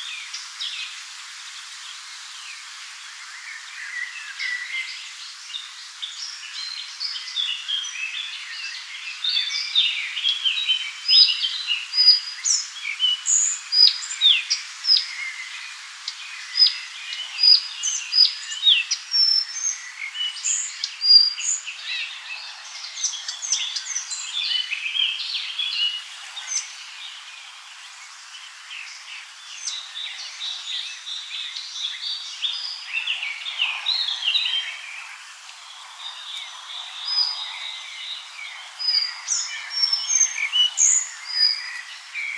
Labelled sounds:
Collared Flycatcher (Ficedula albicollis)
- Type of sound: song